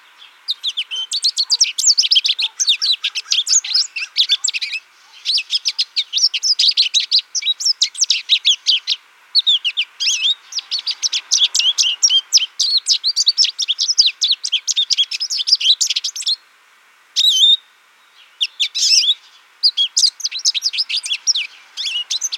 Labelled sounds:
American Goldfinch (Spinus tristis)
- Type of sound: song